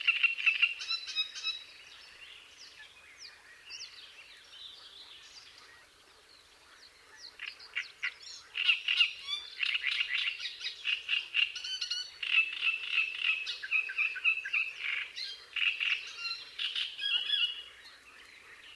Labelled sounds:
Great Reed Warbler (Acrocephalus arundinaceus)
- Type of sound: song